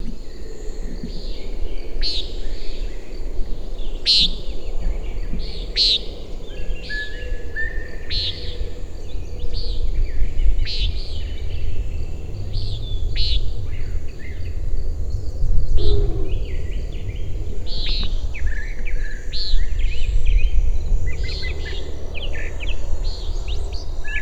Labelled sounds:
Common Nighthawk (Chordeiles minor)
- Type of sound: flight call
- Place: Carolina Sandhills, McBee, Chesterfield County, South Carolina, United States
- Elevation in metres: 140
- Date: 2018-06-24